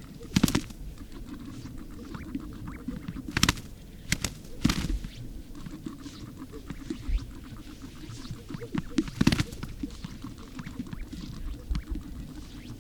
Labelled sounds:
Sage Grouse (Centrocercus urophasianus)